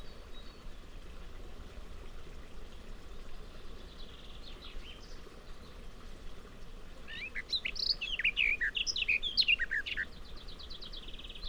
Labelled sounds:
Garden Warbler (Sylvia borin)
- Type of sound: song
- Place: Arrondissement de Verviers (near Waimes), Liege, Wallonia, Belgium
- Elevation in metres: 700
- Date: 2023-05-15 10:00